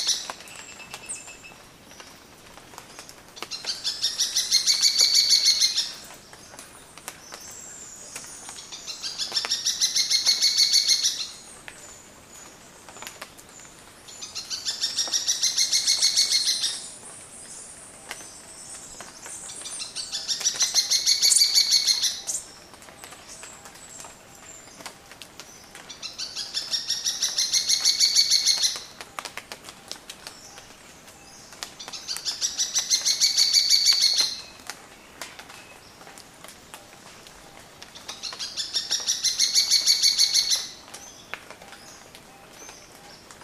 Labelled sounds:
Uniform Treehunter (Thripadectes ignobilis)
- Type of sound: song